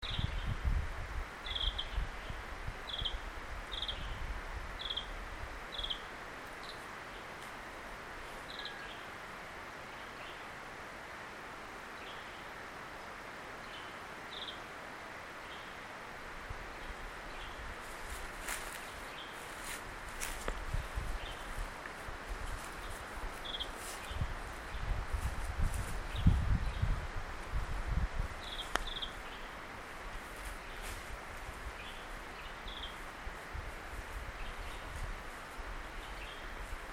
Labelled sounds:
Long-tailed Silky-flycatcher (Ptiliogonys caudatus)
- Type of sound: call
- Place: Nueva California, Bugaba, Provincia de Chiriquí, Panama
- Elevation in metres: 2000
- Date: 2019-01-02 16:00